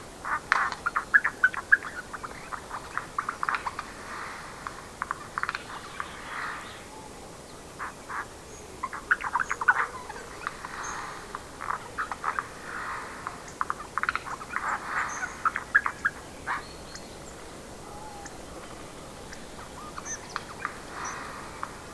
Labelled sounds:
Eurasian Jay (Garrulus glandarius)